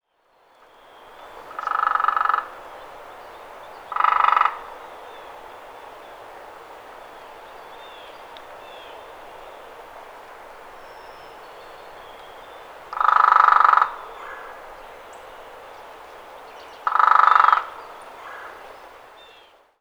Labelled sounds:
Hairy Woodpecker (Leuconotopicus villosus)
- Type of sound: drumming
- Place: Upper Moreland Township (near Bryn Athyn), Montgomery County, Pennsylvania, United States
- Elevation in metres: 80
- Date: 2022-04-17 08:22